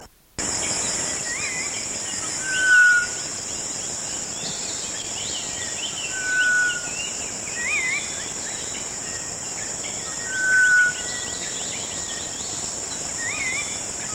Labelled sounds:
Dark-throated Oriole (Oriolus xanthonotus)
- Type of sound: song
- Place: Sabah; Danum Valley, Malaysia
- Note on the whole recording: Previously published on AVoCet as AV5365. Certainty: 100%. ID determined by: not specifically indicated; recordist normally sees birds recorded and indicates if any question; matches XC cuts. GPS: rough estimate from Google Earth. Recorded September 1990